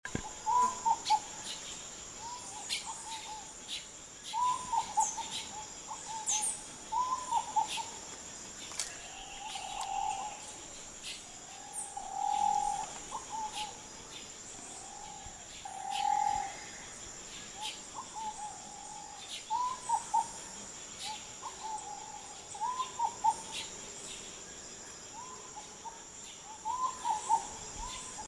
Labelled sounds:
Dusky Pigeon (Patagioenas goodsoni)
- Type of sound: song
- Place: Esmeraldas, Ecuador
- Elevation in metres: 240
- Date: 2012-12-15 13:30